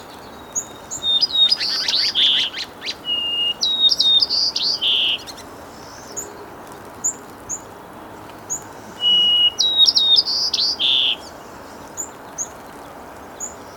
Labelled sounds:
White-crowned Sparrow (Zonotrichia leucophrys)
- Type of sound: song
- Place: Québec, Communauté-Urbaine-de-Québec, Québec, Canada
- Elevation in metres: 10
- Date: 2019-05-19 08:30
- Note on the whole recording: These birds are migrating in my city in may. I caught this recording accidentaly when I was filming some pine siskin taking a bath. From one of my house window, i place my microphone through the window opening. One white-crowned sparrow began to sing really close from my mic, from about 1 metre. I had to reduce the gain not to have the recording too loud. This male was responding to another male singning in the background. I have maid two separate recordings from the original. The first one is untouched. The second one was amplified. You can hear pine siskins taking a bath in the background